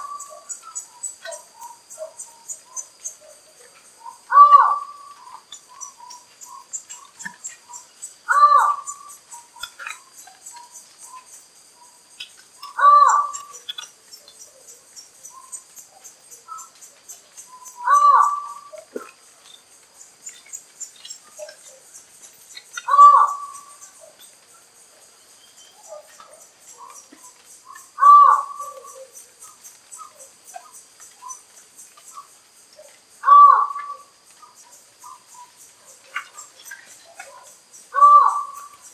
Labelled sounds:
Collared Forest Falcon (Micrastur semitorquatus)
- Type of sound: song